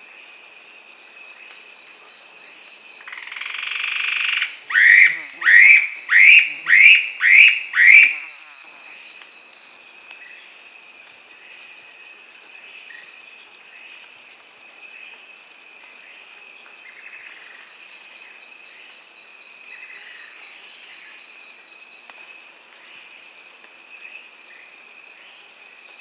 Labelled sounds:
Cryptic Treehunter (Cichlocolaptes mazarbarnetti)
- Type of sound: dawn song